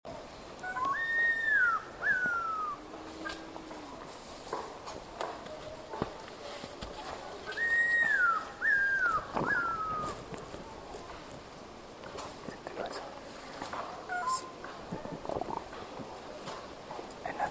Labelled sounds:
Cuckoo Roller (Leptosomus discolor)
- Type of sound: call
- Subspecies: intermedius
- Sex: male
- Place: Moya, Comoros
- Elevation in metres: 420
- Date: 2014-12-11 10:00
- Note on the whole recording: Calling well and seen very nicely, looked remarkably bluish about the head. A bird we had not expected to find, must be CR given habitat damage on Anjouan